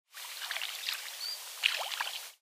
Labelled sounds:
Common Chiffchaff (Phylloscopus collybita)
- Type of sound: call
- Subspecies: tristis
- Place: Barr al Hikman, Oman
- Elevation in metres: 0
- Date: 2012-12-08 16:20